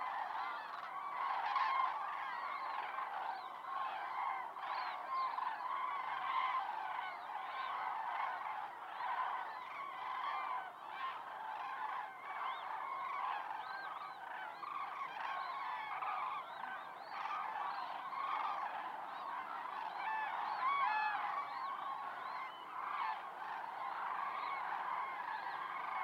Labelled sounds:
Common Crane (Grus grus)